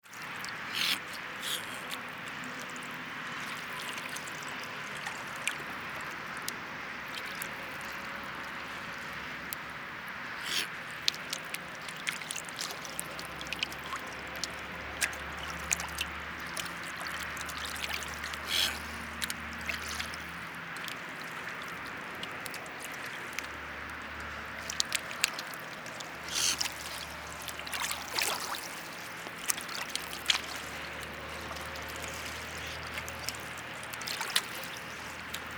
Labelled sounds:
Mute Swan (Cygnus olor)
- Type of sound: call
- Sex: female
- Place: Zegrze Reservoir, legionowski, mazowieckie, Poland
- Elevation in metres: 80
- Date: 2020-02-12 16:50
- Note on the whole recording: Feed birds Road noise